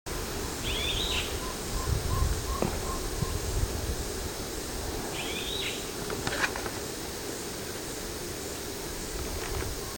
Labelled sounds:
Large Cuckooshrike (Coracina macei)
- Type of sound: call
- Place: Thane, Thane, Maharashtra, India
- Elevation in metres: 130
- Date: 2013-06-11 11:30
- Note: It was raining and bird was calling from top of the tree